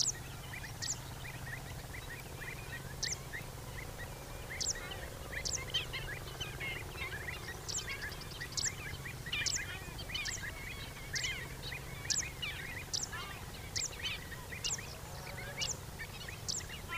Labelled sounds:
Zitting Cisticola (Cisticola juncidis)
- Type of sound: song